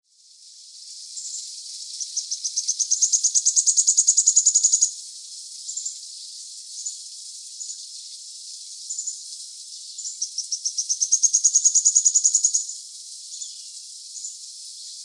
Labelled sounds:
Sharp-tailed Streamcreeper (Lochmias nematura)
- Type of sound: song
- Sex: female, male
- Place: Reserva Esmeralda, San Pedro, Misiones, -26.49, -53.53, Argentina
- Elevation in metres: 650
- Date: 2004-12-01 07:00
- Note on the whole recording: Songs from a pair of birds found along a stream